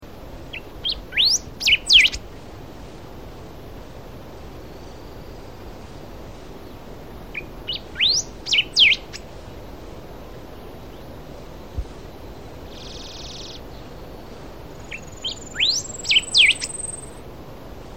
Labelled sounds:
Golden-billed Saltator (Saltator aurantiirostris)
- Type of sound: song
- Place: Along road down to the Río Khatu; near Inquisivi, La Paz 2050 -, Bolivia
- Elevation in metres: 2900
- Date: 1994-01-28 8:00